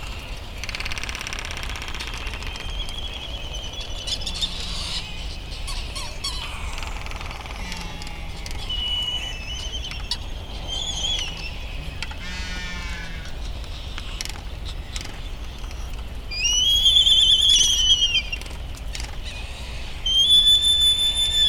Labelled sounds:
Laysan Albatross (Phoebastria immutabilis)